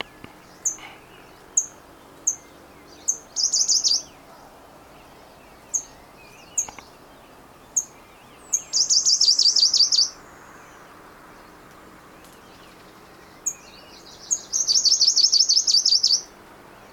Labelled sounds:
Buff-barred Warbler (Phylloscopus pulcher)
- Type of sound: song
- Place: Huzhu Mountains, Qinghai, China
- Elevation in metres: 2700
- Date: 2013-06-18 10:00
- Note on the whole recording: Altitude approximate. Aberrant song